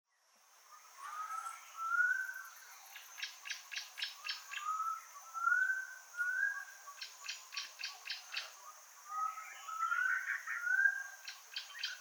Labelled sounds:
Black Cuckoo (Cuculus clamosus)
- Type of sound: song
- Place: Buhoma, Bwindi Impenetrable Forest, Uganda
- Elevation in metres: 1500
- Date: 2015-03-02 09:43